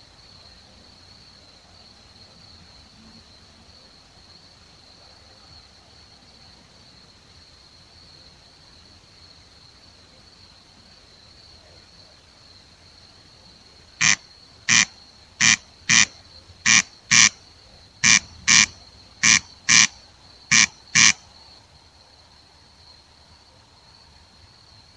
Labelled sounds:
Corn Crake (Crex crex)
- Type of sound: song